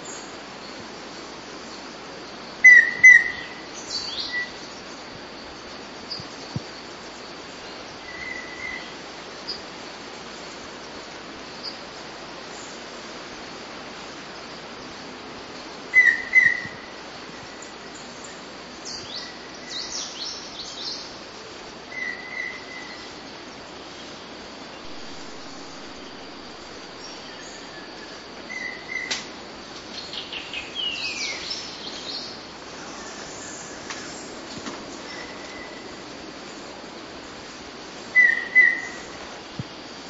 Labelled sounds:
Rufous-breasted Antthrush (Formicarius rufipectus)
- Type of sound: song